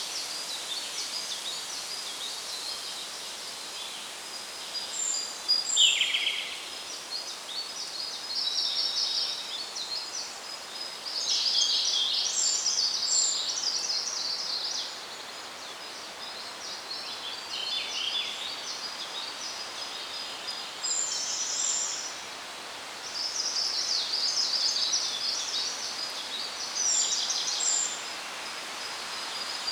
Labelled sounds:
Common Chiffchaff (Phylloscopus collybita)
- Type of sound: song